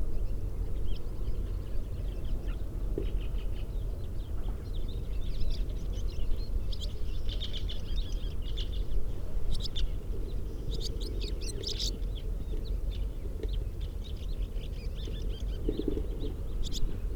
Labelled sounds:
Ethiopian Swallow (Hirundo aethiopica)